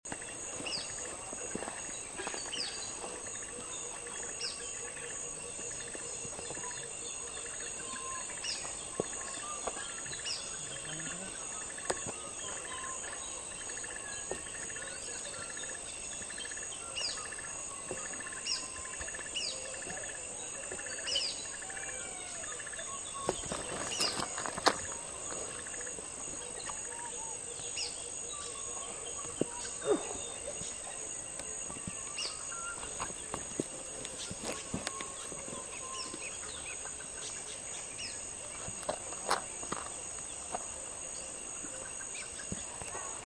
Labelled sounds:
Naked-faced Barbet (Gymnobucco calvus)
- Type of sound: call
- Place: Antwikwaa, Kakum National Park, Ghana
- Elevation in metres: 150
- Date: 2014-04-26 09:30